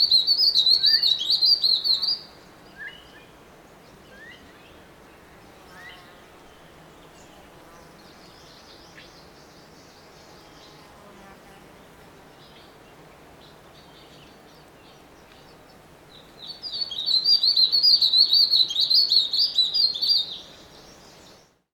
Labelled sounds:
Verditer Flycatcher (Eumyias thalassinus)
- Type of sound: song